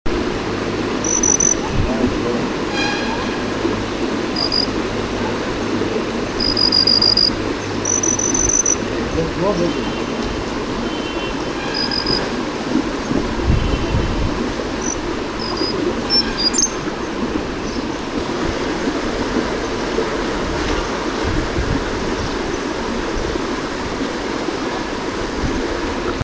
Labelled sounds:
Plumbeous Water Redstart (Phoenicurus fuliginosus)
- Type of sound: song
- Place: sattal uttrakhand, India
- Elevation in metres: 1200
- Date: 2012-05-17